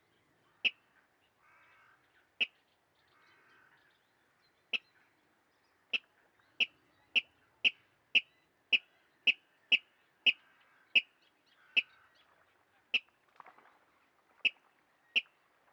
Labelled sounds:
Water Rail (Rallus aquaticus)
- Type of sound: song